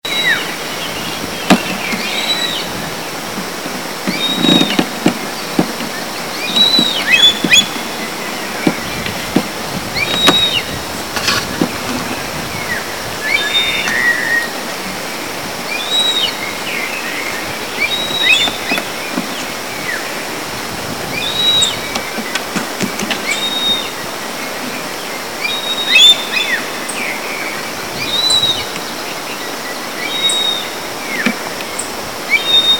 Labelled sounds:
Philippine Hawk-Eagle (Nisaetus philippensis)
- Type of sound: song
- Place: Tadao, Ilocos Norte Province, Luzon, Philippines
- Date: 2009-01-02
- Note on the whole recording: birds displaying in flight